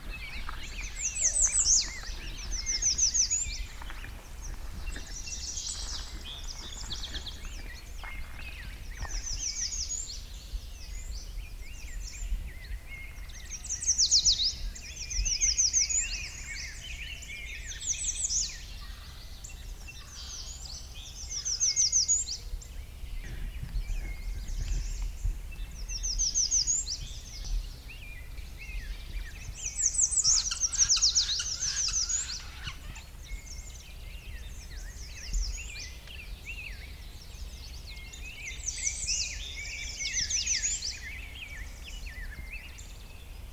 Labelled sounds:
American Redstart (Setophaga ruticilla)
- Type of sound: song
- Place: Au Sable SF - Big Creek Rd, Michigan, United States
- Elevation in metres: 180
- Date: 2018-05-13 08:40